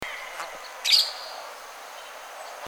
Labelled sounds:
Lilian's Lovebird (Agapornis lilianae)
- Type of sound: call
- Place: Liwonde NP southern area, Machinga, Southern Region, Malawi
- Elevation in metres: 480
- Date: 2015-12-06 07:23
- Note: Single call note, probably given on ground